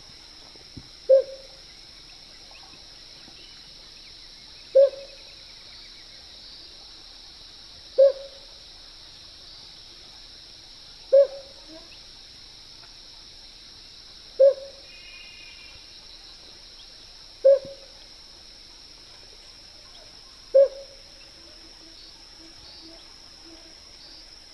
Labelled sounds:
Russet-crowned Motmot (Momotus mexicanus)
- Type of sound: call